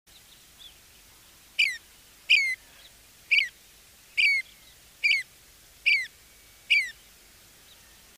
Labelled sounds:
Pied Avocet (Recurvirostra avosetta)
- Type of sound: alarm call
- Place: salinas de bonanza, sanlúcar de barrameda, cádiz, andalucía, Spain
- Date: 2016-08-07